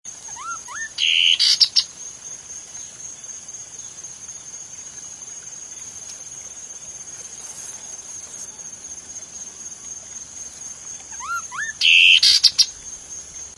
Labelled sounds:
Chestnut-capped Babbler (Timalia pileata)
- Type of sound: call
- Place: HQ & Campground, Phu Suan Sai (Na Haeo) National Park, Thailand
- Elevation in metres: 1000
- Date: 2017-07-22 18:00